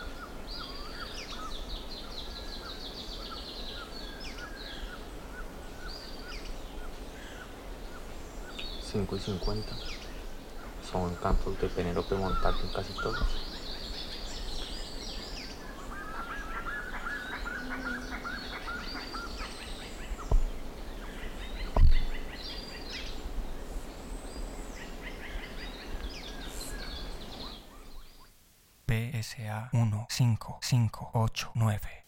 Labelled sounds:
Andean Guan (Penelope montagnii)
- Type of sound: call